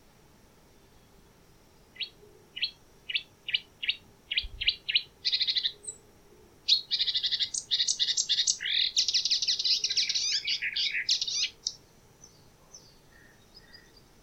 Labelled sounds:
Marsh Warbler (Acrocephalus palustris)
- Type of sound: song